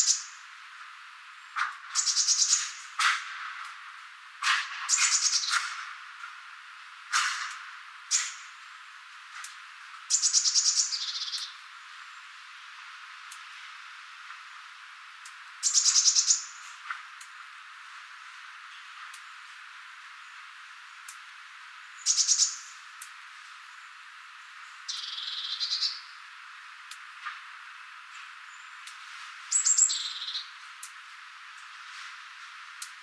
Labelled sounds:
Eurasian Blue Tit (Cyanistes caeruleus)
- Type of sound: 'alarm angry'